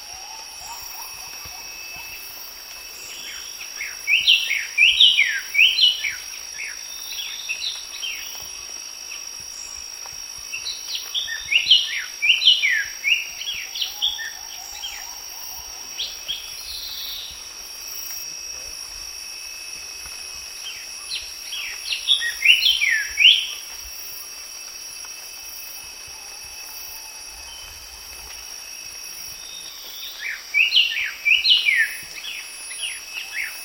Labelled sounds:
Sooty-capped Babbler (Malacopteron affine)